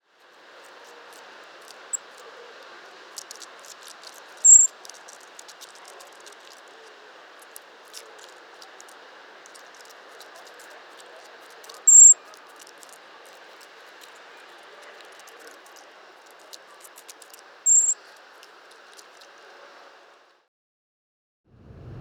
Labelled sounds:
Brown Creeper (Certhia americana)
- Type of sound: call
- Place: San Francisco, San Francisco County, California, United States
- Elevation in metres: 30
- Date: 2023-10-27 10:55